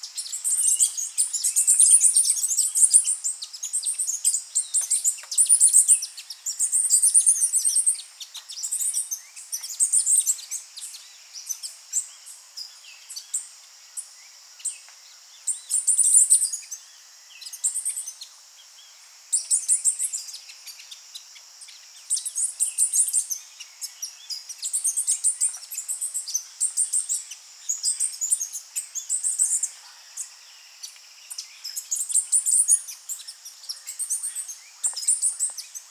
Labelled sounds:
Opal-rumped Tanager (Tangara velia)
- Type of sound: call